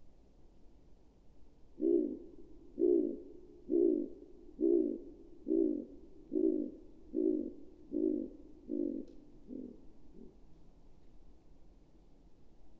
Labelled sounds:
Great Grey Owl (Strix nebulosa)
- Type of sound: song